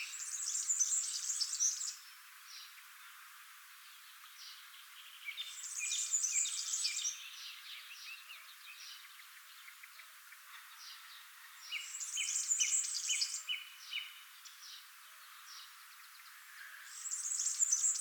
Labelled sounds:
European Serin (Serinus serinus)
- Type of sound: song